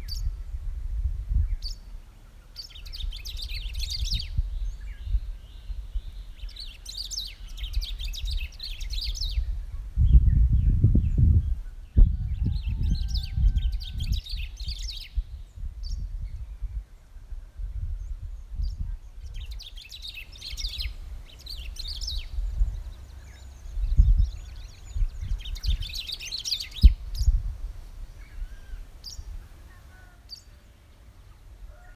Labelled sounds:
Black-throated Saltator (Saltatricula atricollis)
- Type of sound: song